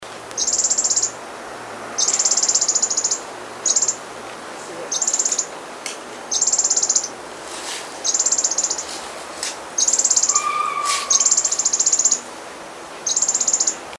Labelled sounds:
Green-tailed Sunbird (Aethopyga nipalensis)
- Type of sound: call
- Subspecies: koelzi
- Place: Road between Dochula and Lamperi Royal Botanical Garden, Bhutan
- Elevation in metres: 2800
- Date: 2012-11-06 11:00
- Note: Two females seen here in thick understory cover